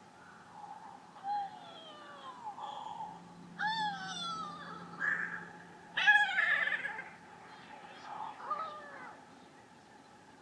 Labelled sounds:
Balearic Shearwater (Puffinus mauretanicus)